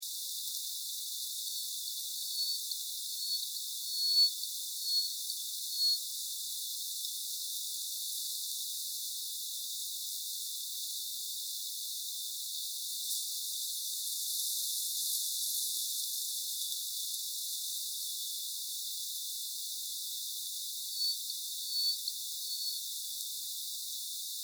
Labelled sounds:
Upland Pipit (Anthus sylvanus)
- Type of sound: song
- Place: Qiyunshan, Chongyi County, Ganzhou, Jiangxi, China
- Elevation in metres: 1700
- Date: 2014-07-21 15:30
- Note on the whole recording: The habitat where I got this recording was alpine meadow